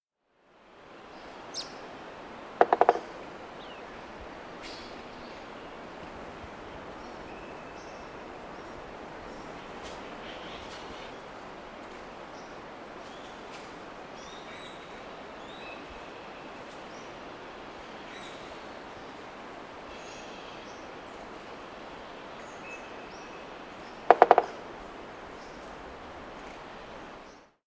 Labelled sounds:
Crimson-crested Woodpecker (Campephilus melanoleucos)